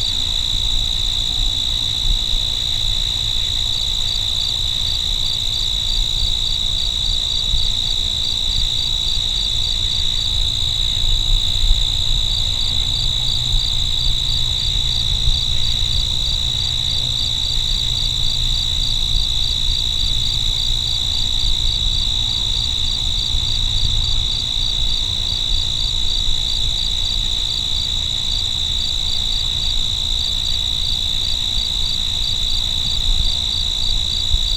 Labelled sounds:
Black-horned tree cricket (Oecanthus nigricornis)
- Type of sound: calling song